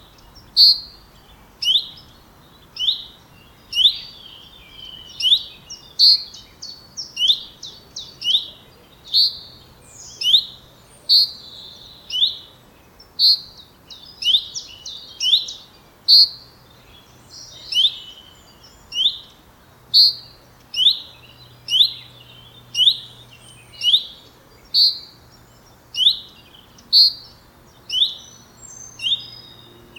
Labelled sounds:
Common Chaffinch (Fringilla coelebs)
- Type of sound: call
- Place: Laakdal, Antwerpen, Vlaanderen, Belgium
- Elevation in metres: 40
- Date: 2017-04-22 11:20